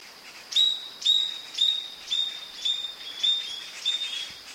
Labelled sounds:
Melodious Blackbird (Dives dives)
- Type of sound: song
- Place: El Gobiado., Nicaragua
- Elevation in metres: 1200
- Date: 2016-10-04 07:30